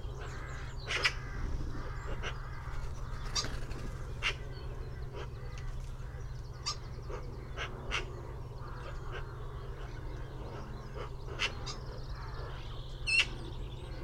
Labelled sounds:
Eurasian Magpie (Pica pica)
- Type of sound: call